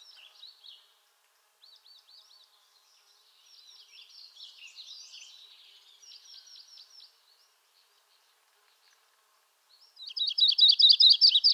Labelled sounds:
Audubon's Warbler (Setophaga auduboni)
- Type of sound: song